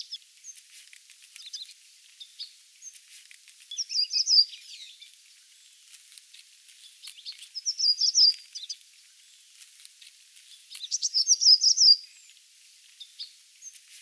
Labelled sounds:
Yellow-vented Eremomela (Eremomela flavicrissalis)
- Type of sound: song
- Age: adult
- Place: Borena, Oromia, Ethiopia
- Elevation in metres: 1000
- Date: 2019-11-01 13:30
- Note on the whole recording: ID is not certain. A Yellow-vented Eremomela was seen in a nearby dense scrub. No other bird was seen when the recorded calls began from the same scrub about a minute later. The calls stopped without seeing the bird that was calling. It seems similar to recordings of the Yellow-vented Eremomela but my ID is not certain because I have not heard it before in the field